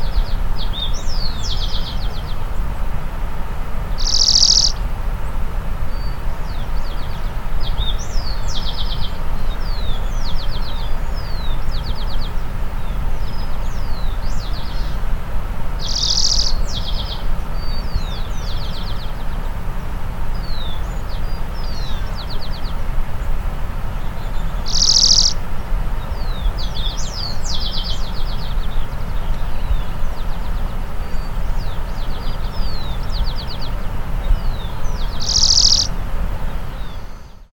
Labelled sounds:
Band-tailed Seedeater (Catamenia analis)